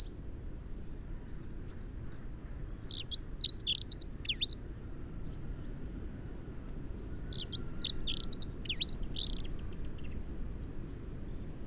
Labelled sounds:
Dunnock (Prunella modularis)
- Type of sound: song
- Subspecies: occidentalis
- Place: Ryedale District(near Helperthorpe), North Yorkshire, England, United Kingdom
- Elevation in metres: 80
- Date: 2021-02-23 08:20